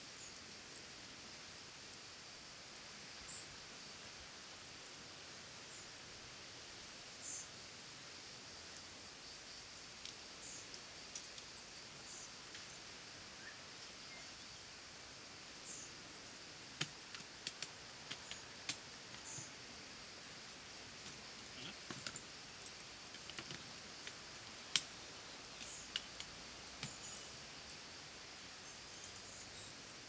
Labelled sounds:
Mediterranean Flycatcher (Muscicapa tyrrhenica)
- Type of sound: call